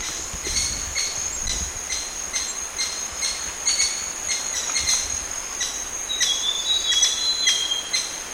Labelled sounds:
Maroon Woodpecker (Blythipicus rubiginosus)
- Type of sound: call
- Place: Tabin Wildlife Preserve, Lahad Datu, Sabah, Malaysia
- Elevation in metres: 280
- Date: 2013-08-24 10:00